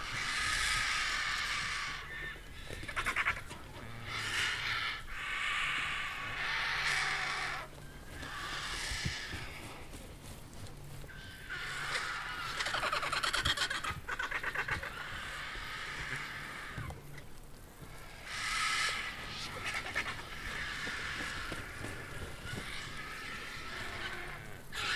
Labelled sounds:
Griffon Vulture (Gyps fulvus)
- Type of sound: call